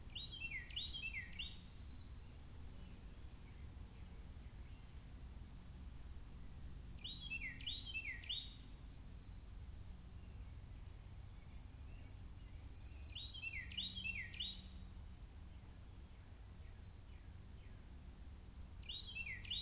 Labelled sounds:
Carolina Wren (Thryothorus ludovicianus)
- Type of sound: song